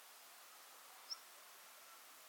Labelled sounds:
Black Redstart (Phoenicurus ochruros)
- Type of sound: call
- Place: Augan, Morbihan, Bretagne, France
- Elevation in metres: 90
- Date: 2020-04-02 06:30